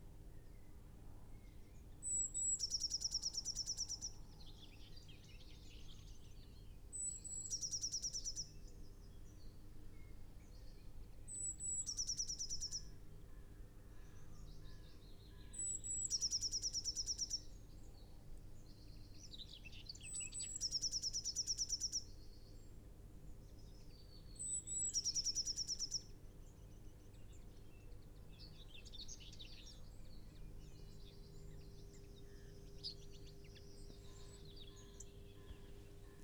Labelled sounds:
Eurasian Blue Tit (Cyanistes caeruleus)
- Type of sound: call